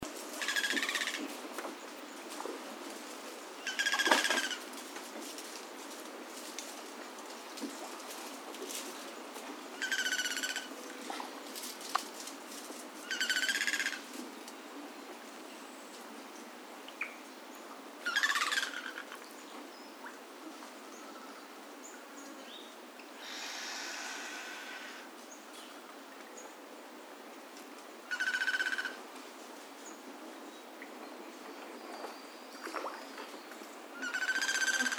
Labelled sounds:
Sunbittern (Eurypyga helias)
- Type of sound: call
- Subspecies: helias
- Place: Hato Pinero, Cojedes, Venezuela
- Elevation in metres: 70
- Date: 2008-01-27 09:25
- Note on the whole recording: Calls while walking along edge of creek. Both rattle and rasp are from the same bird